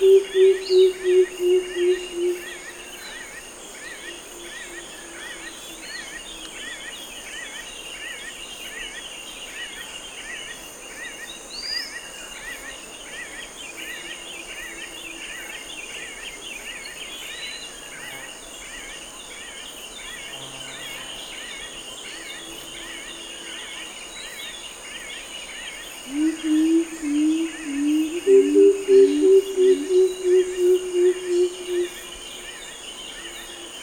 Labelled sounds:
Black-throated Coucal (Centropus leucogaster)
- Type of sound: song